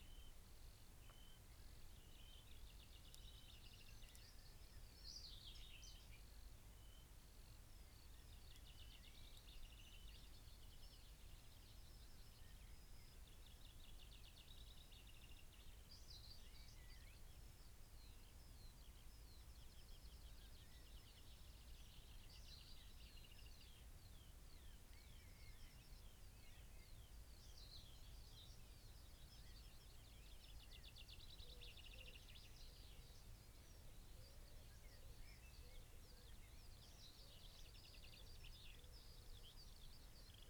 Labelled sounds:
Common Whitethroat (Curruca communis)
- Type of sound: song